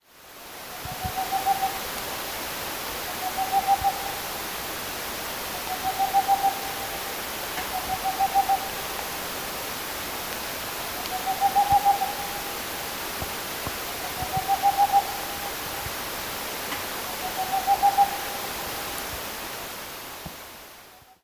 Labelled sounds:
Boreal Owl (Aegolius funereus)
- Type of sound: song
- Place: Smörnäs Gävle Municipality, Gavleborg County, Sweden
- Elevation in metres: 70
- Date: 2023-03-18 21:00